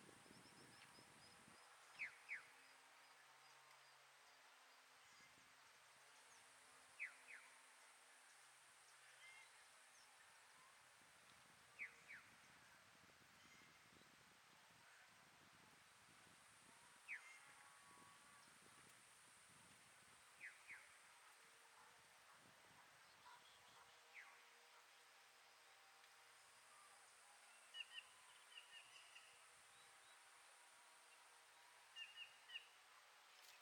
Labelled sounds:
Black-chested Jay (Cyanocorax affinis)
- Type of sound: call